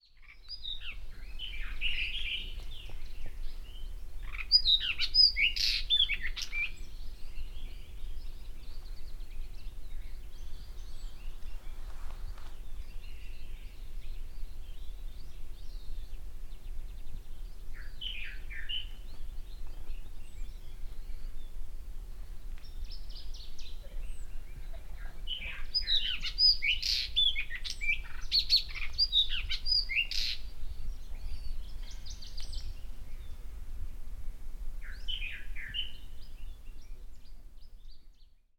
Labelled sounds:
Little Rock Thrush (Monticola rufocinereus)
- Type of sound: song
- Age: adult
- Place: Tanomah, Tanomah, Aseer Province, Saudi Arabia
- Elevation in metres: 2300
- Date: 2022-03-31 06:00
- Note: Dawn song from bird in juniper forest